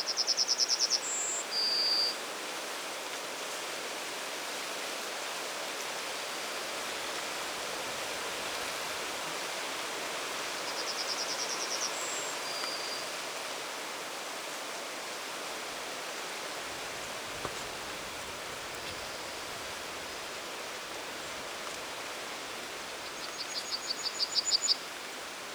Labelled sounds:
Yellowhammer (Emberiza citrinella)
- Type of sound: song